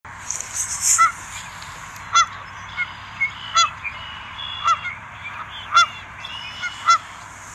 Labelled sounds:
Canada Goose (Branta canadensis)
- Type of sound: call
- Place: Essex West Sewage Lagoons, Canada
- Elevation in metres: 200
- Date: 2020-04-15 06:45